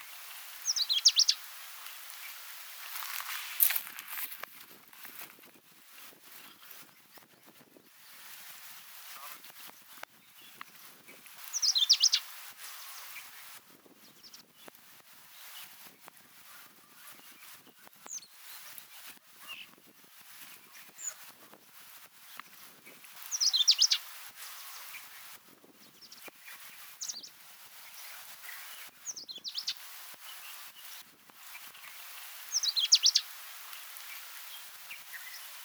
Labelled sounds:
Indian Robin (Copsychus fulicatus)
- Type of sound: call